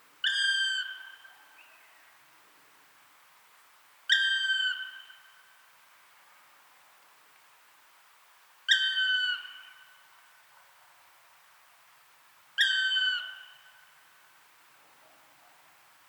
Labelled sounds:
Black Woodpecker (Dryocopus martius)